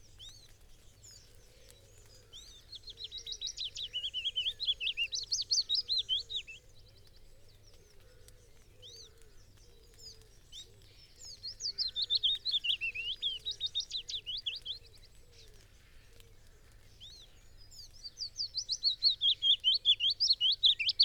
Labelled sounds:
Willow Warbler (Phylloscopus trochilus)